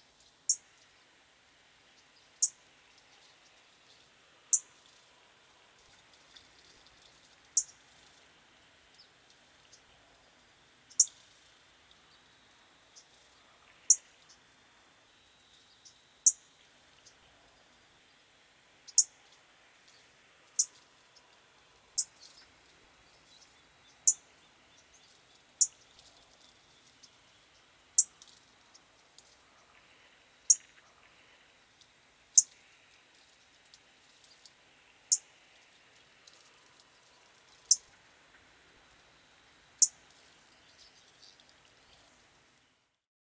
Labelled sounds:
Orange-crowned Warbler (Leiothlypis celata)
- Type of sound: call